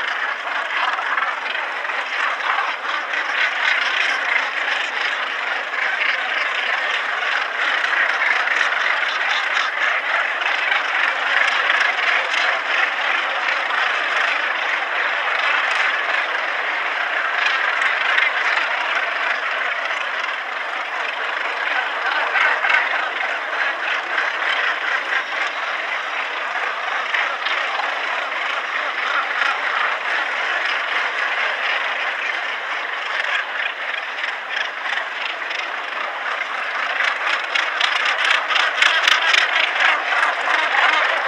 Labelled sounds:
Northern Gannet (Morus bassanus)
- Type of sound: call